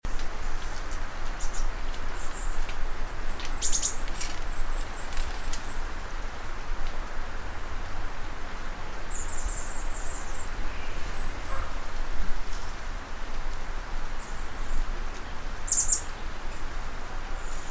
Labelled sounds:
Chestnut-backed Chickadee (Poecile rufescens)
- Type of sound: call
- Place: Swan Lake, Victoria, Vancouver Island, BC, Canada
- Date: 2012-09-02 11:36